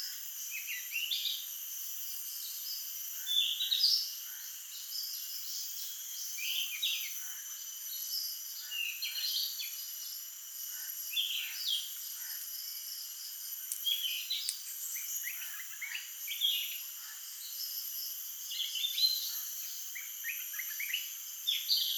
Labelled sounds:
Yellow-rumped Flycatcher (Ficedula zanthopygia)